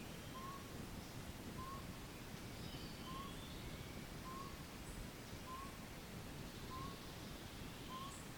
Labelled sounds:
Tody Motmot (Hylomanes momotula)
- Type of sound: call
- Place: TCU Research Station, Costa Rica
- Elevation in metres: 700
- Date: 2011-03-18 07:00
- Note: primary forest, unseen. Same bird as XC89088, shorter cut without the Attila